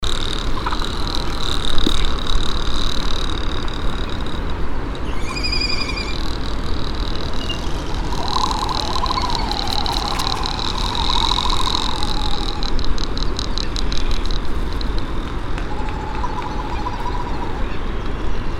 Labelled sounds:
Great Frigatebird (Fregata minor)
- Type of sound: call, flight call
- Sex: female, male
- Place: Sand Island Midway Atoll, United States
- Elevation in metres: 10
- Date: 2012-03-16 15:04
- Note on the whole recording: Great frigatebird soundscape ... parabolic ... very windy